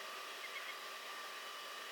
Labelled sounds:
Common Moorhen (Gallinula chloropus)
- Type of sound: nocturnal flight call
- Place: Plaça Vila VNG - Catalunya, Spain
- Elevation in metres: 20
- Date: 2021-07-26 03:32
- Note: NocMig in the catalan coast. I think this is a Whrimbel or a Little Grebe